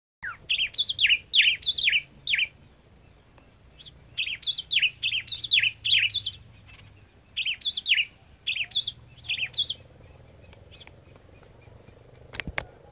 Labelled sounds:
Long-billed Wren (Cantorchilus longirostris)
- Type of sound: song
- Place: Caatinga do Riacho grande-Pão de Açúcar-Alagoas-Brasil, Brazil
- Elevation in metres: 300
- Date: 2012-04-10 08:17
- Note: Dueto. macho e femea cantam em sincronia